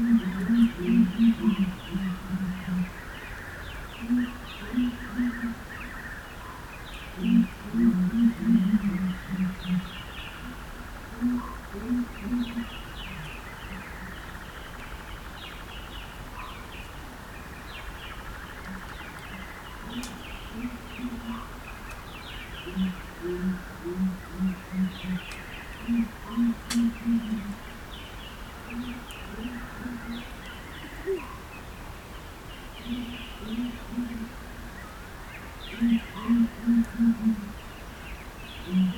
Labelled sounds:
Southern Ground Hornbill (Bucorvus leadbeateri)